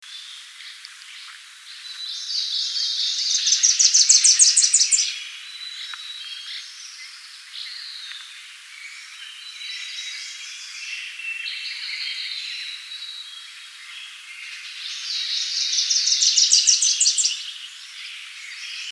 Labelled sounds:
Wilson's Warbler (Cardellina pusilla)
- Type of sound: song
- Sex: male
- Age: adult
- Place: Warrior Point Trail, Sauvie Island, Columbia County, Oregon, United States
- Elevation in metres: 10
- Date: 2020-05-24 10:43